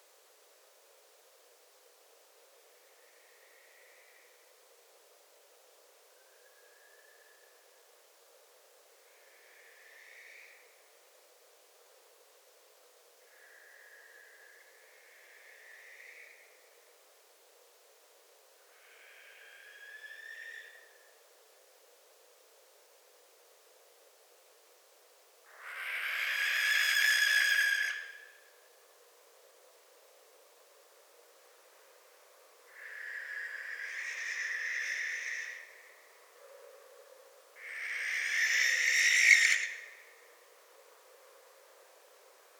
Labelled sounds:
Western Barn Owl (Tyto alba)
- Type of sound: nocturnal flight call
- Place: Osona (near Prats de Lluçanès), Barcelona, Catalunya, Spain
- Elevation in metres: 700
- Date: 2021-03-06 05:30